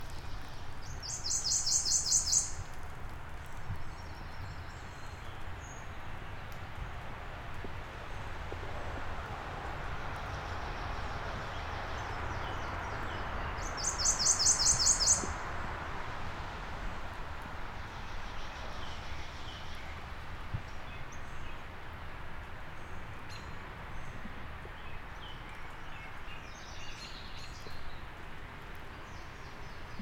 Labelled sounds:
Prothonotary Warbler (Protonotaria citrea)
- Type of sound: song
- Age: adult
- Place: Anderson Township (near Cincinnati), Hamilton County, Ohio, United States
- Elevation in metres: 150
- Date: 2020-04-20 09:00